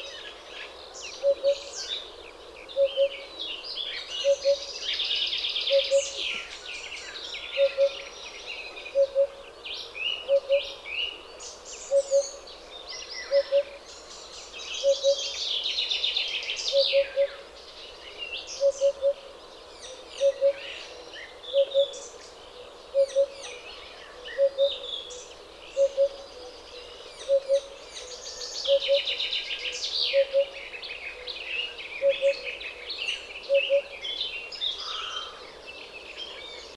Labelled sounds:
Eurasian Hoopoe (Upupa epops)
- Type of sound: song